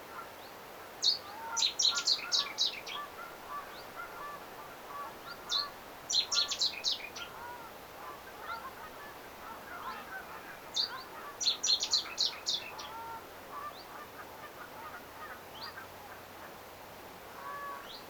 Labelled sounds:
Cetti's Warbler (Cettia cetti)